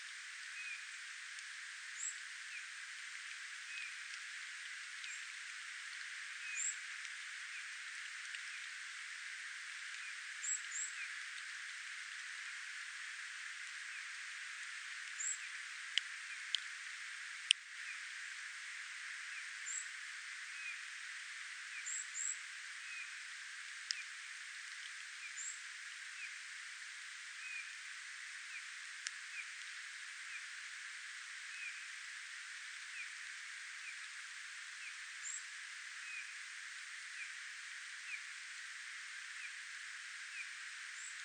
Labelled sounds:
Goldcrest (Regulus regulus)
- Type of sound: call